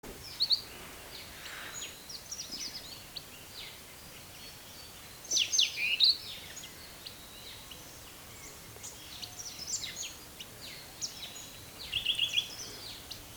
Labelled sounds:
Yellow-cheeked Tit (Machlolophus spilonotus)
- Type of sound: song
- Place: Tatkon, Yamethin, Naypyidaw Union Territory, Myanmar
- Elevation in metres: 440
- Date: 2015-10-28 08:30